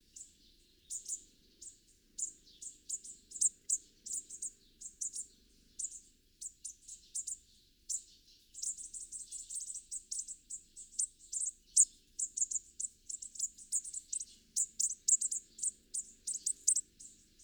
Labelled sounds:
American Bushtit (Psaltriparus minimus)
- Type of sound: call
- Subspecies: iulus
- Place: Lomas de Bezares Miguel Hidalgo Mexico city, Mexico
- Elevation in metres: 2500
- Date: 2018-05-29 08:30
- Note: Wildtronics mono amplified Tascam DR 05 Audacity normalized -2 db y aufilter